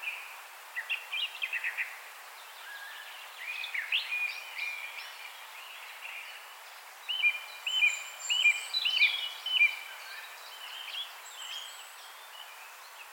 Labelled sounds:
Song Thrush (Turdus philomelos)
- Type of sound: song